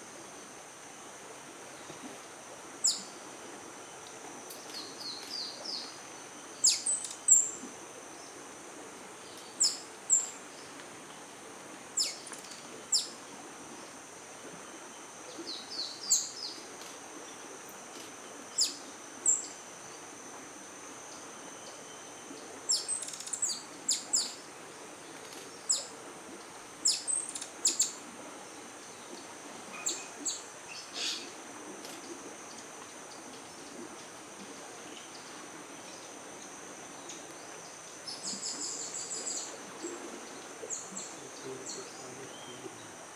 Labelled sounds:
Fiery Topaz (Topaza pyra)
- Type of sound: call